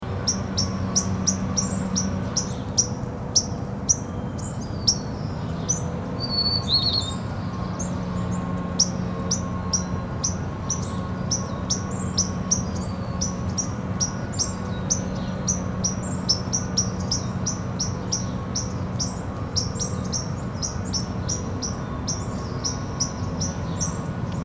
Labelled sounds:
White-crowned Sparrow (Zonotrichia leucophrys)
- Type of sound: call, song
- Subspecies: gambelii
- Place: East Portal Park Sacramento, Sacramento County, California, United States
- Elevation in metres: 10
- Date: 2020-12-14 08:47